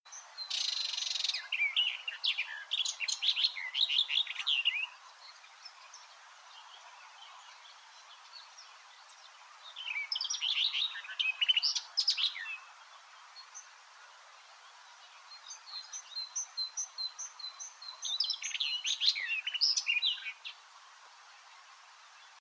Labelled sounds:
Barred Warbler (Curruca nisoria)
- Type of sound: song
- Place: Kupina, Općina Oprisavci, Brodsko-posavska županija, Croatia
- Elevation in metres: 80
- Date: 2020-05-08 10:00